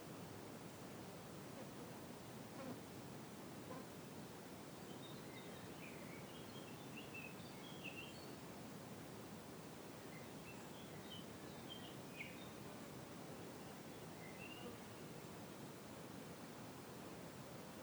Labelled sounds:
Eurasian Blackcap (Sylvia atricapilla)